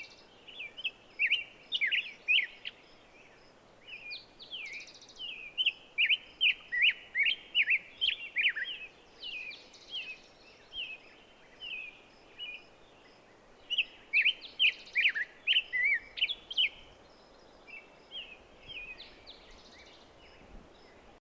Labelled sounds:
Black-headed Grosbeak (Pheucticus melanocephalus)
- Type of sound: song